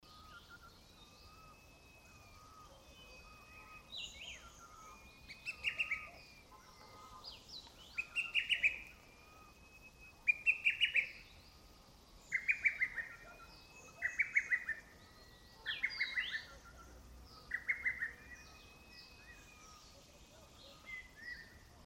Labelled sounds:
Lesser Cuckoo (Cuculus poliocephalus)
- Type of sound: call, song
- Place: Algarah, Darjeeling, West Bengal, India
- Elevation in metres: 1900
- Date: 2017-05-14 07:40